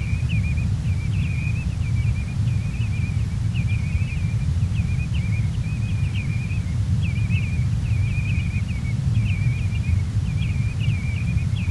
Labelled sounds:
Common Redshank (Tringa totanus)
- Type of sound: nocturnal flight call